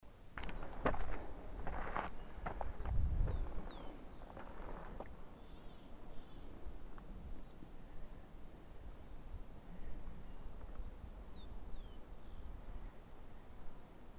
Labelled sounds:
Andean Swift (Aeronautes andecolus)
- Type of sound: flight call
- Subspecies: andecolus
- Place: Rio Seco, Yavi, Jujuy, Argentina
- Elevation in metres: 3500
- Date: 2012-02-14 14:00